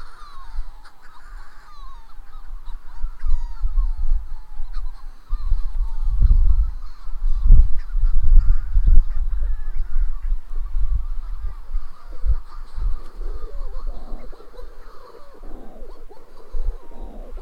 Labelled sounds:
Manx Shearwater (Puffinus puffinus)